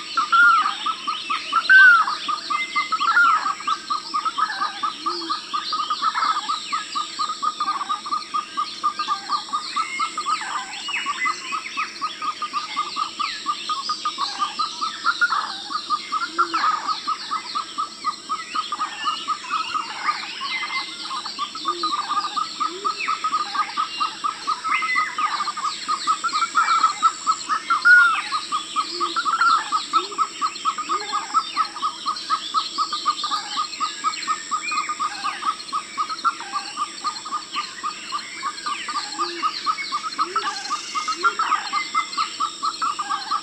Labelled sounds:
Pale-vented Bush-hen (Amaurornis moluccana)
- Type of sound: call